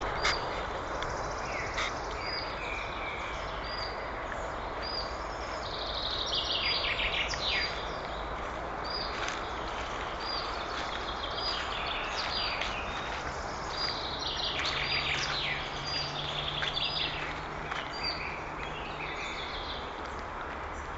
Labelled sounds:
Collared Flycatcher (Ficedula albicollis)
- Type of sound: whistles of females
- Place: Cheboksary, Russian Federation
- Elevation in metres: 140
- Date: 2012-05-29